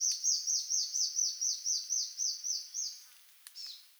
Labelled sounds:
Collared Sunbird (Hedydipna collaris)
- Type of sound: song
- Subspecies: subcollaris
- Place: Forêt de la Lama, Benin
- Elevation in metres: 70
- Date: 2016-12-04 11:30